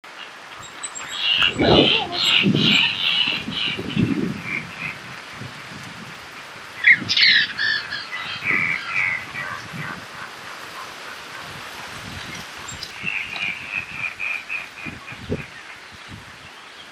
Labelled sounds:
White Tern (Gygis alba)
- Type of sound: song
- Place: Arquipelago de Fernando de Noronha, Pernambuco, Brazil
- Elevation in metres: 70
- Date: 2018-08-09 10:48